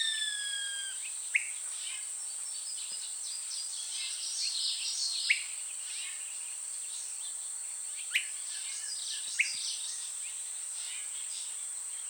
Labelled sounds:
Brown-crested Flycatcher (Myiarchus tyrannulus)
- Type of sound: call